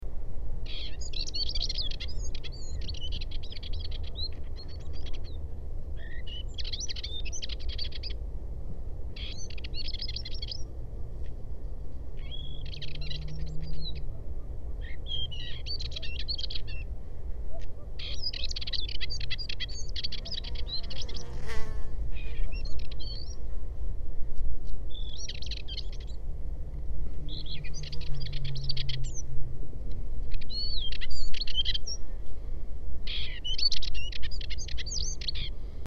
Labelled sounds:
Dartford Warbler (Curruca undata)
- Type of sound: song
- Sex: male
- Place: Cogoleto, Città Metropolitana di Genova, Liguria, Italy
- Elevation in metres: 100
- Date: 2021-03-17 17:00